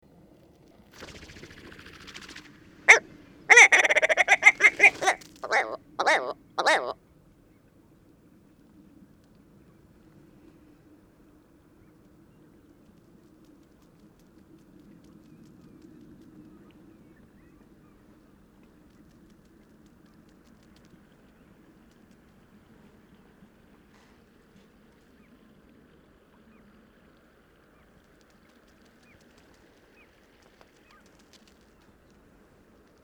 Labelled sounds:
Willow Ptarmigan (Lagopus lagopus)
- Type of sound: call, song
- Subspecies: alascensis
- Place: Derby Creek, Council Road, Nome Census Area, Alaska, United States
- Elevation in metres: 10
- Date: 2013-05-24 23:50
- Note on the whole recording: natural vocalization; song in display flight and calls from the ground from a male bird along a road through tundra with isolated willows. During the song flight the bird would give the first series of calls while in flight, and then the terminal, double-parted notes upon landing. In the accelerating nasal call series the bird would stretch its neck out while calling